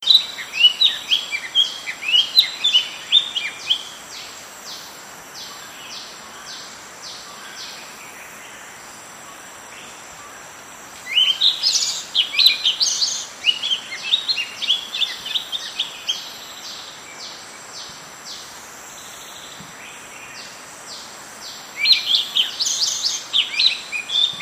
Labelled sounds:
Green-backed Flycatcher (Ficedula elisae)
- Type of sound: song
- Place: Central Catchment Nature Reserve, Singapore
- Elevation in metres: 60
- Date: 2018-04-07 07:30